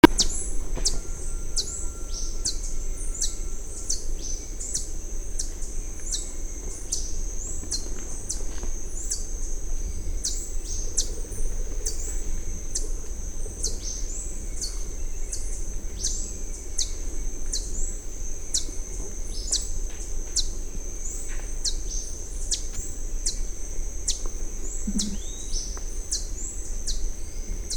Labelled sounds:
Black-throated Mango (Anthracothorax nigricollis)
- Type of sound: song
- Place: Pousada Thaimaçu. Rio São Benedito, Brazil
- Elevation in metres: 170
- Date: 2003-04-08 09:05
- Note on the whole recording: terra firme forest - from high up